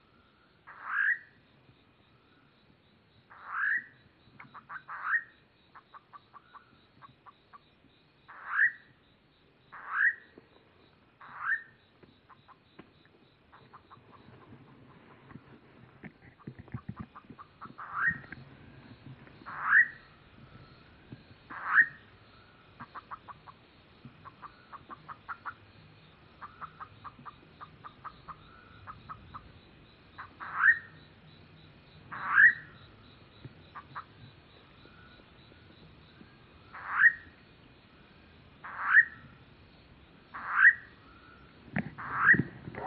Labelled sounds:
Least Poorwill (Siphonorhis brewsteri)
- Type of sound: call
- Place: La Placa, Independencia, Dominican Republic
- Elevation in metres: 500
- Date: 2016-03-19 20:30
- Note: in response to playback of XC308678